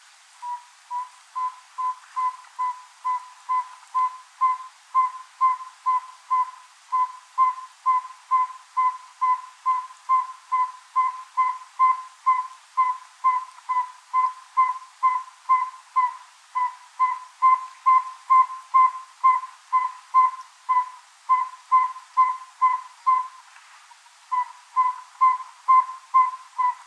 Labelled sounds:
Northern Saw-whet Owl (Aegolius acadicus)
- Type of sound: song
- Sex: male
- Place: Lower Crab Creek Road, Grant County, Washington, United States
- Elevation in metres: 160
- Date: 2022-12-05 18:23
- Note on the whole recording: Bird immediately started singing its primary song when recording of primary song was played. Habitat was dense grove of Russian Olive Trees